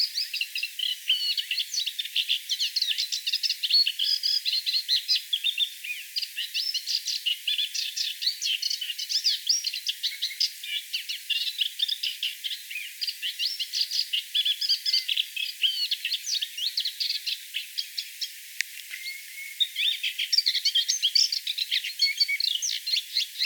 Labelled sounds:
Moustached Warbler (Acrocephalus melanopogon)
- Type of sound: song